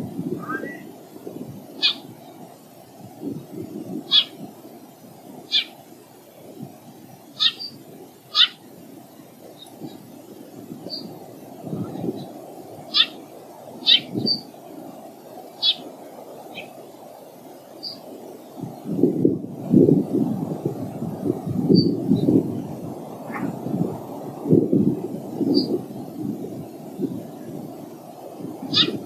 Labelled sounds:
Eurasian Tree Sparrow (Passer montanus)